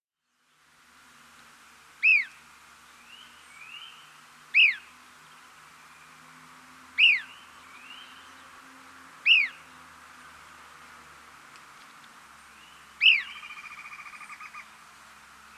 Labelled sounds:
White-crested Elaenia (Elaenia albiceps)
- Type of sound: call
- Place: Cajamarca area, Cajamarca, Peru
- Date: 2008-01-11 09:00
- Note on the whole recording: ID certainty 100%. (Archiv. tape 528 side A track 135 seq. A)